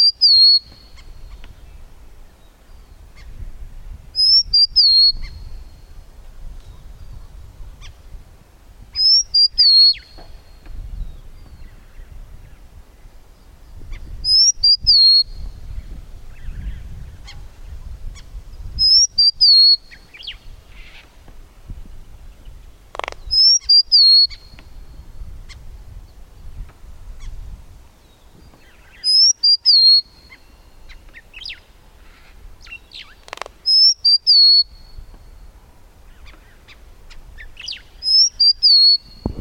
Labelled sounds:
Rufous-naped Lark (Mirafra africana)
- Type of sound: song